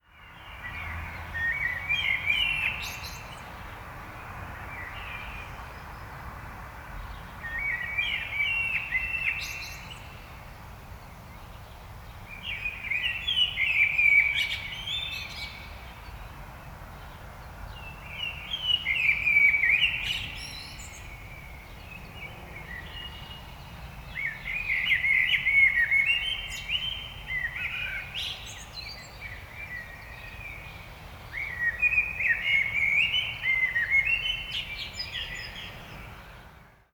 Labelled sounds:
Common Blackbird (Turdus merula)
- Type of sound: nocturnal flight call, song
- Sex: male
- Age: adult
- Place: Rda. Sant Ramon - Miquel (near Sant Boi de Llobregat), Barcelona, Catalunya, Spain
- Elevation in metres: 30
- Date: 2020-04-25 06:30
- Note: Grabado mediante técnica NocMig. Equipo: Grabadora Olympus Ls-p4 sin micrófono externo ni parábola